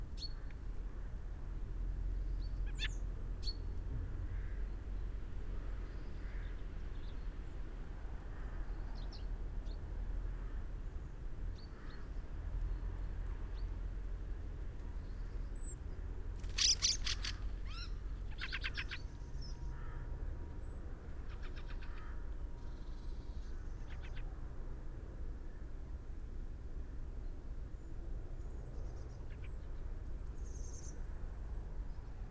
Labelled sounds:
Fieldfare (Turdus pilaris)
- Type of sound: call, flight call
- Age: adult
- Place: Ryedale District (near Helperthorpe), North Yorkshire, England, United Kingdom
- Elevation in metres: 80
- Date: 2020-01-27 08:31
- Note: Fieldfare call ... parabolic ... not filtered ... background noise